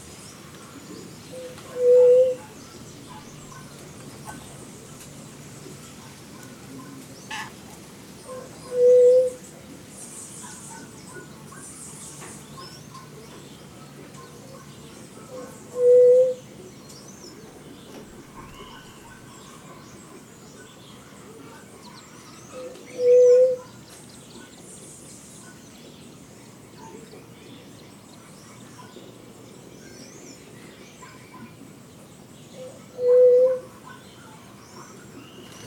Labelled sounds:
White-tipped Dove (Leptotila verreauxi)
- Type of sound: song